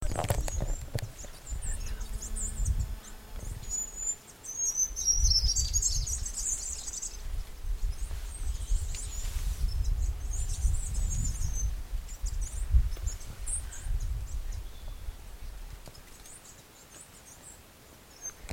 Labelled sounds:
Bluish Flowerpiercer (Diglossa caerulescens)
- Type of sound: song
- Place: Serranía las Baldías, San Félix, Bello, Antioquia, Colombia
- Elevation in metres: 3100
- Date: 2015-08-30 08:38
- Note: A couple close to a nest hide in the bushes. They were leery and prevented because of the close distance between the nest and the people. Maybe the singing was a distracting strategy to focus the attention to them and not to the nest